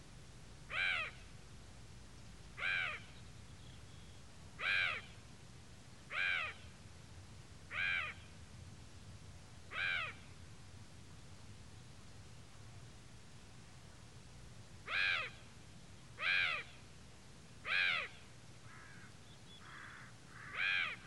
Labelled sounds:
Northern Raven (Corvus corax)
- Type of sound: call